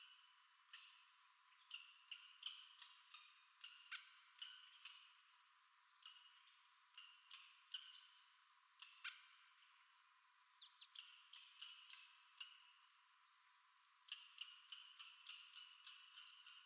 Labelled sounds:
Cooper's Hawk (Accipiter cooperii)